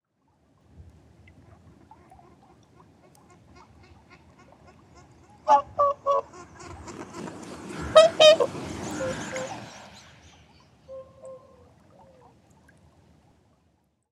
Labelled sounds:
Whooper Swan (Cygnus cygnus)
- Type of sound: call
- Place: Bådahällan, Umeå Municipality, Västerbotten County, Sweden
- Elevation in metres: 0
- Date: 2023-04-11 17:00